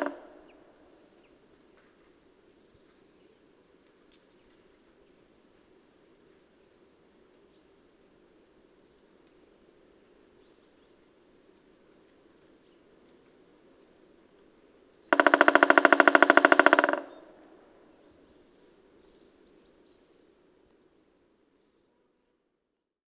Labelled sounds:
Eurasian Three-toed Woodpecker (Picoides tridactylus)
- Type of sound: drumming